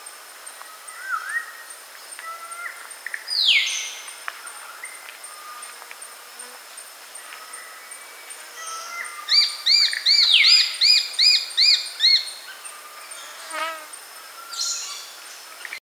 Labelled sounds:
Variable Goshawk (Accipiter hiogaster)
- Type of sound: song